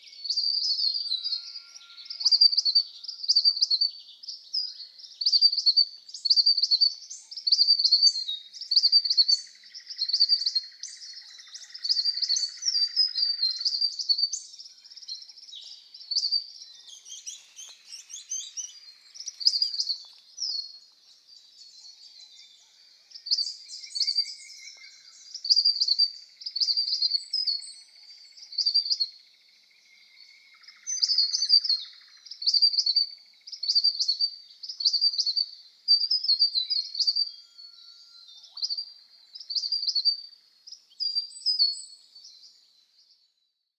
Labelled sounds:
Eastern Spinebill (Acanthorhynchus tenuirostris)
- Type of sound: song